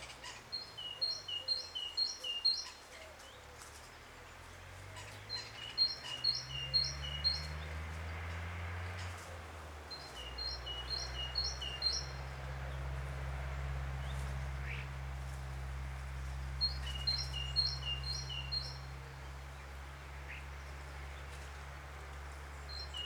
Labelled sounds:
Great Tit (Parus major)
- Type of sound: song